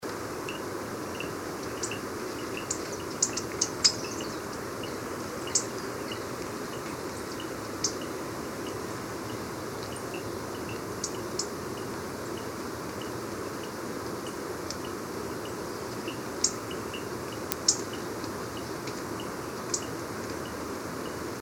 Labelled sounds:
Scarlet-bellied Mountain Tanager (Anisognathus igniventris)
- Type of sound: call
- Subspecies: erythrotus
- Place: Morona-Santiago: Tambo de Ashilán, upper Río Upano, Ecuador
- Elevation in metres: 3150
- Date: 1993-02-17 06:55